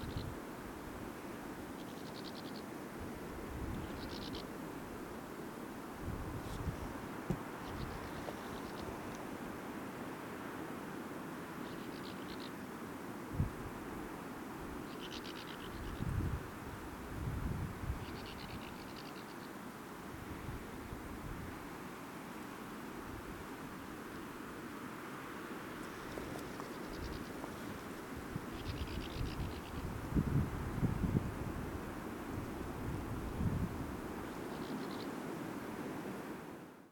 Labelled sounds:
Sand Martin (Riparia riparia)
- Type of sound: call